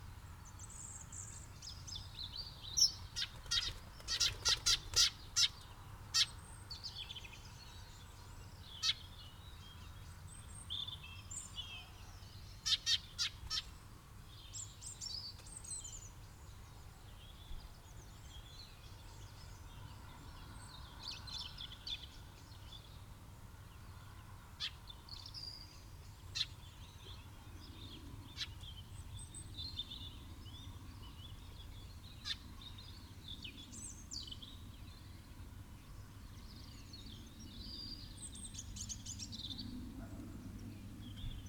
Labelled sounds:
Eurasian Tree Sparrow (Passer montanus)
- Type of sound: call
- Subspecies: montanus
- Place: Ryedale District, (near Helperthorpe), North Yorkshire, England, United Kingdom
- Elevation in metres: 80
- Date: 2020-01-25 08:04